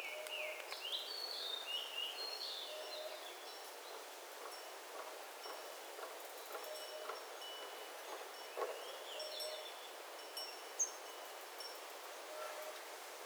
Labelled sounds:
Eurasian Hoopoe (Upupa epops)
- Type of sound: song
- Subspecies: longirostris
- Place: Ko Kret (near Tambon Ko Kret), Amphoe Pak Kret, Chang Wat Nonthaburi, Thailand
- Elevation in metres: 0
- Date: 2024-04-04 12:11